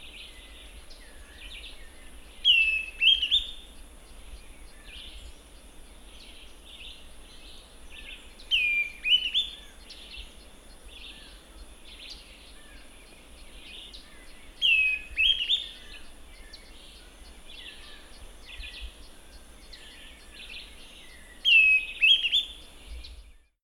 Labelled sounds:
Greenish Schiffornis (Schiffornis virescens)
- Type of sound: song